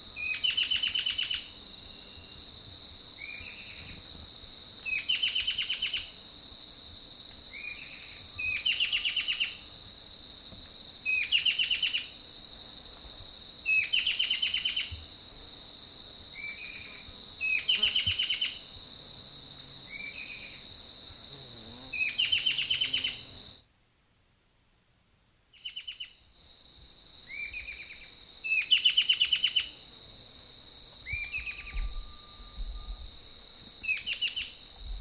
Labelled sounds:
Imeri Warbling Antbird (Hypocnemis flavescens)